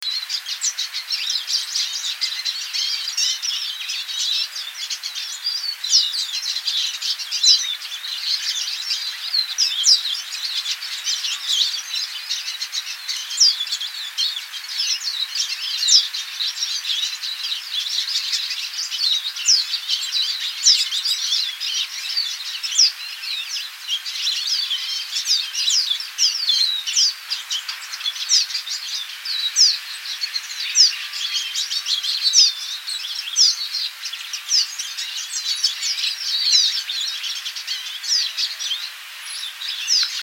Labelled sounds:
Lesser Goldfinch (Spinus psaltria)
- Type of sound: call, song
- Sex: female, male
- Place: Willamette Bluff, North Portland, Multnomah County, Oregon, United States
- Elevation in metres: 50
- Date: 2019-08-22 11:04